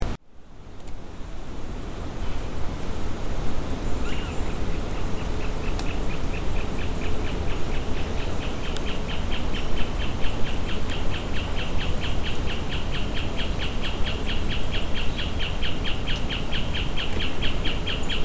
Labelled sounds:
Magdalena Tapaculo (Scytalopus rodriguezi)
- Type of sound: song
- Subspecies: rodriguezi
- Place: Reserva Natural El Bombonal, Pitalito, Huila, Colombia
- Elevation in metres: 2300
- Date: 2022-04-01 14:00